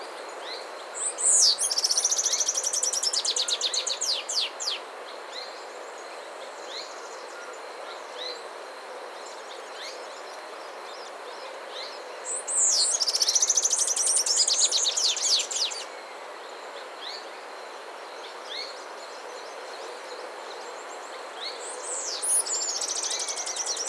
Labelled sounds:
Yellow-headed Brushfinch (Atlapetes flaviceps)
- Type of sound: song
- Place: Ukuku Rural Lodge, Juntas, Ibague, Tolima, Colombia @ (4.5585, -75.3275), Colombia
- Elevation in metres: 1900
- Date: 2020-02-15 07:30